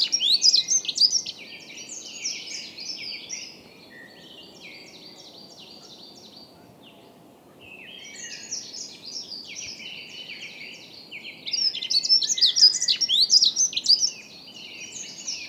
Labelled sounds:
Dunnock (Prunella modularis)
- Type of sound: song